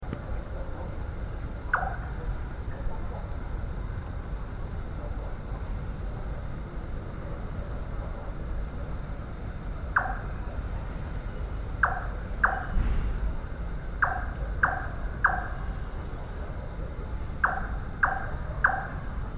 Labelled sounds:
Large-tailed Nightjar (Caprimulgus macrurus)
- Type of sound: call
- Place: Dehradun, Dehradun, Uttarakhand, India
- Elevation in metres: 600
- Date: 2013-03-07 06:00